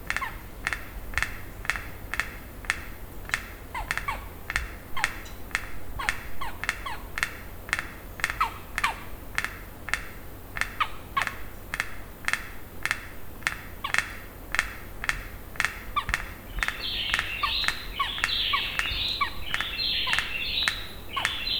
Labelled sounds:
Horned Guan (Oreophasis derbianus)
- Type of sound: alarm call